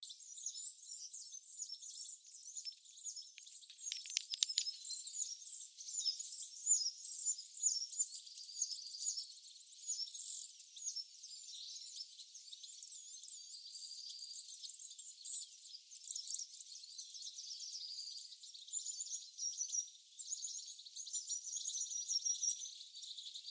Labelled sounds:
Fire-capped Tit (Cephalopyrus flammiceps)
- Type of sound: call
- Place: Doi Ang Khang, North Western Thailand, Thailand
- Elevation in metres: 1400
- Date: 2015-02-18 08:30
- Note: calls from large flock of about 40 birds